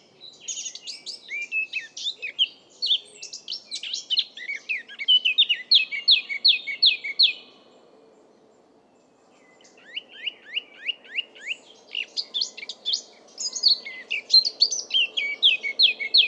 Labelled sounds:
Eurasian Blackcap (Sylvia atricapilla)
- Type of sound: song